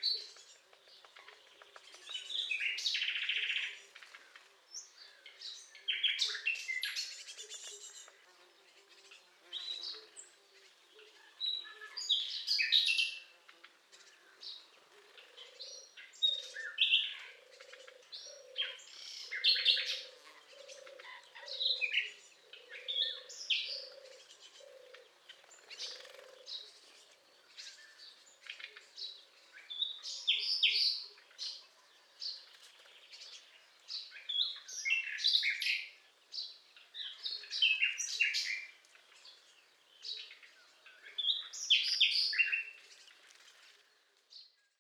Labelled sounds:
Common Nightingale (Luscinia megarhynchos)
- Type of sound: song